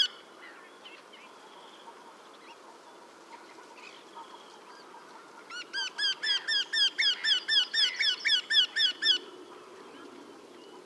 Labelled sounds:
Eurasian Wryneck (Jynx torquilla)
- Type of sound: song